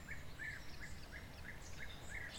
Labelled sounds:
European Bee-eater (Merops apiaster)
- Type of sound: song
- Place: Alt Camp (near Santes Creus), Tarragona, Catalunya, Spain
- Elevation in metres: 280
- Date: 2020-08-05 09:00
- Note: sunny; 21 degrees C